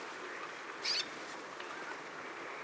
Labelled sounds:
Pin-tailed Snipe (Gallinago stenura)
- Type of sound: flight call
- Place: Zavkhan, Uvs, Mongolia
- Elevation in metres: 1100
- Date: 2022-09-05 18:30